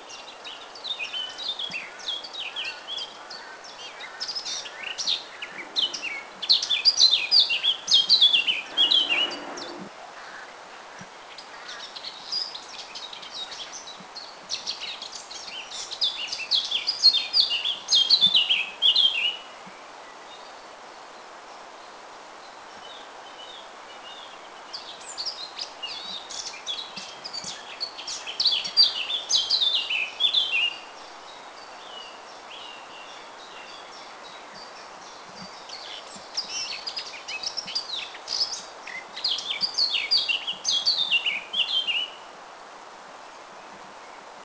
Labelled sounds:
Eurasian Blackcap (Sylvia atricapilla)
- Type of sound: song